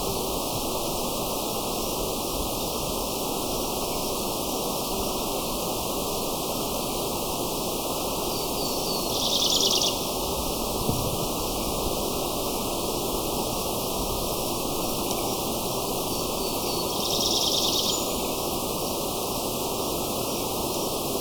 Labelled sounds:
Cinnamon Bracken Warbler (Bradypterus cinnamomeus)
- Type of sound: song